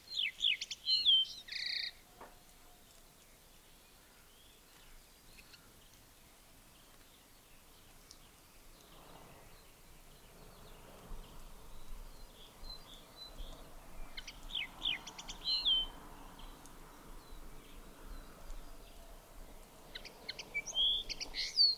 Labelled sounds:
Common Linnet (Linaria cannabina)
- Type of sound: song